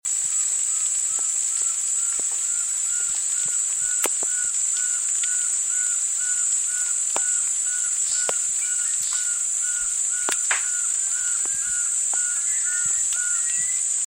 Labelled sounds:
Pearl-spotted Owlet (Glaucidium perlatum)
- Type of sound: Call
- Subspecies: diurnum
- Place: Okaukuejo, Namibia
- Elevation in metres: 1100
- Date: 2009-11-16 19:17